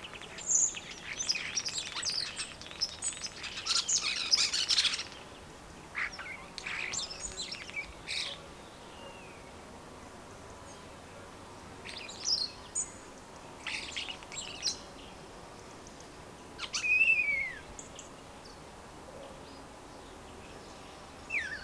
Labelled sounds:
Spotless Starling (Sturnus unicolor)
- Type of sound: song